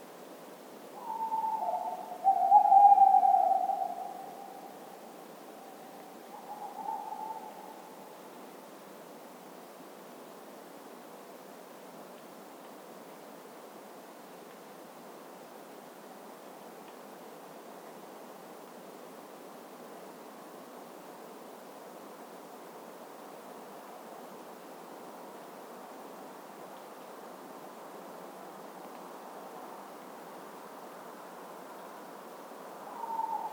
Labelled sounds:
Tawny Owl (Strix aluco)
- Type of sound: song